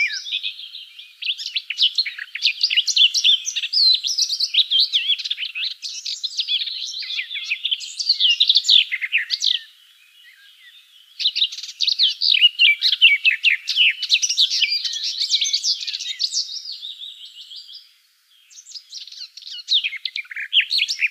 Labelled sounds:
Garden Warbler (Sylvia borin)
- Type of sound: song